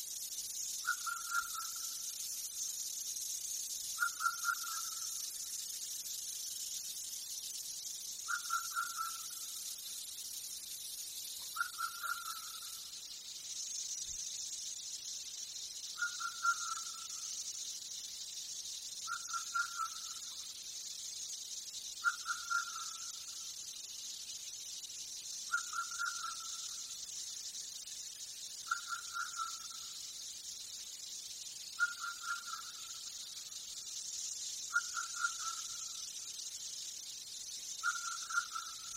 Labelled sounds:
Indian Cuckoo (Cuculus micropterus)
- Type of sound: song